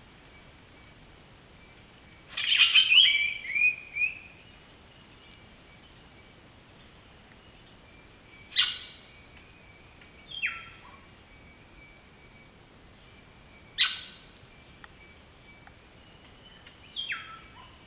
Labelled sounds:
Tooth-billed Bowerbird (Scenopoeetes dentirostris)
- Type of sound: song